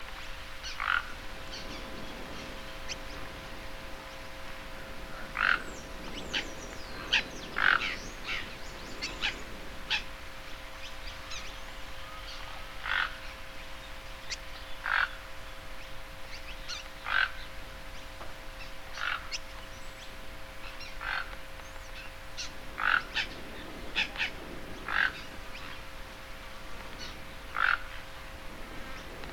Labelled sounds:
Toco Toucan (Ramphastos toco)
- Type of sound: song
- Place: Pantanal, Pixaim area, Mato Grosso, Brazil
- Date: 2005-07-31 15:00
- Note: ID certainty 90%. (Archiv. tape 379 side A track 11 seq. A)